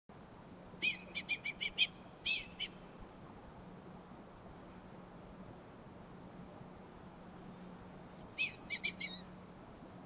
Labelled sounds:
Black Kite (Milvus migrans)
- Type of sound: alarm call
- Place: Dahme-Spreewald (near Königs Wusterhausen), Brandenburg, Germany
- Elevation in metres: 50
- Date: 2018-07-07 04:38